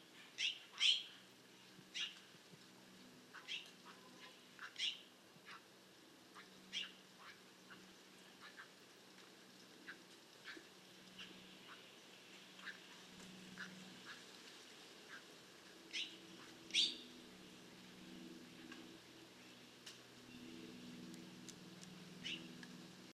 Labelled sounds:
Mexican Jay (Aphelocoma wollweberi)
- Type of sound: call